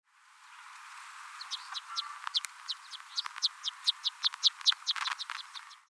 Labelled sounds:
Long-tailed Widowbird (Euplectes progne)
- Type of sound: call
- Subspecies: delamerei
- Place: Kinangop Plateau, Nyandarua County, Kenya
- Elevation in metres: 2700
- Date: 2018-11-20 13:00